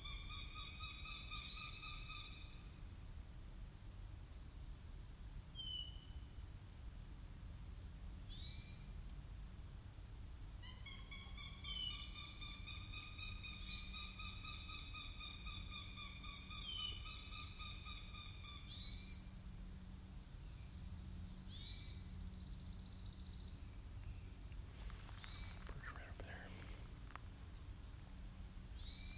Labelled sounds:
Northern Goshawk (Accipiter gentilis)
- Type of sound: alarm call